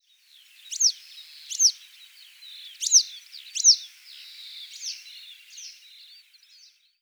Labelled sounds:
Western Yellow Wagtail (Motacilla flava)
- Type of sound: flight call
- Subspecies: flava
- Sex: male
- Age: adult
- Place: León (near Cembranos), León, Castilla y León, Spain
- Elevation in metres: 800
- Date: 2024-03-23 08:01